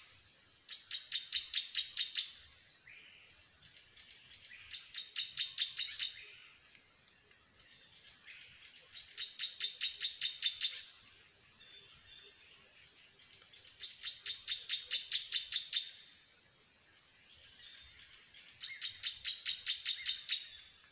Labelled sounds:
Grey-backed Camaroptera (Camaroptera brevicaudata)
- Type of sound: call